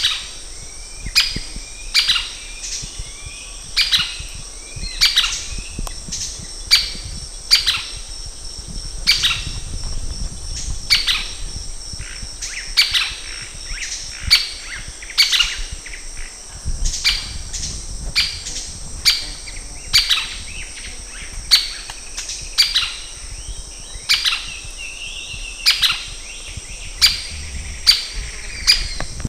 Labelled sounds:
Olive-backed Foliage-gleaner (Automolus infuscatus)
- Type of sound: call